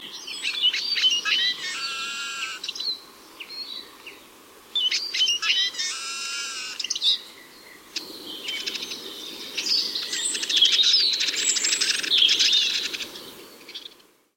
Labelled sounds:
Eurasian Siskin (Spinus spinus)
- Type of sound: call
- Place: Pehtsalo, Laitila, Southwest Finland, Finland
- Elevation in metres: 30
- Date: 2011-04-23 06:30